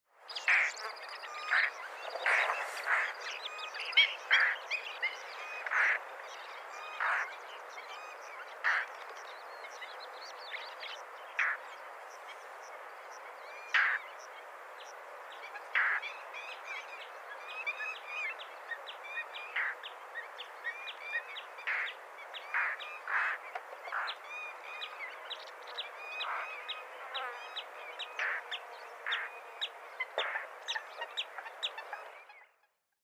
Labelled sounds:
Indian Roller (Coracias benghalensis)
- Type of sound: call
- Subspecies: benghalensis
- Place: Rubish dump Quriyat, Oman
- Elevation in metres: 50
- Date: 2012-12-18 08:50